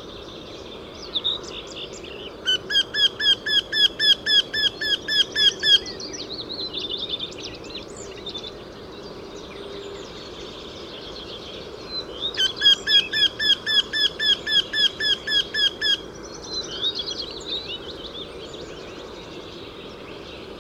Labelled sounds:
Eurasian Wryneck (Jynx torquilla)
- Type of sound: song